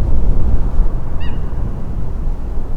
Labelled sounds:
Eurasian Coot (Fulica atra)
- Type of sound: nocturnal flight call
- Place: Fléron, Liège, Wallonie, Belgium
- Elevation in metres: 200
- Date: 2023-03-11 23:00